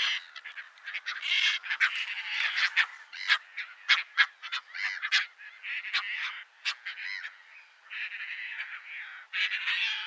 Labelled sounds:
Caspian Tern (Hydroprogne caspia)